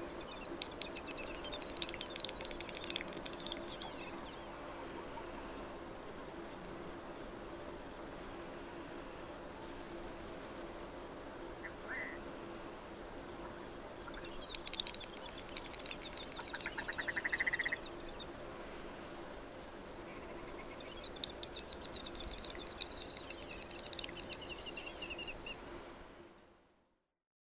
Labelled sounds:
Great Snipe (Gallinago media)
- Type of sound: lekking display